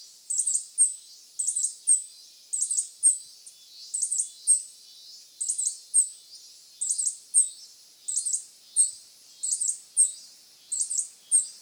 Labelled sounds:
Great-billed Hermit (Phaethornis malaris)
- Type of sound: song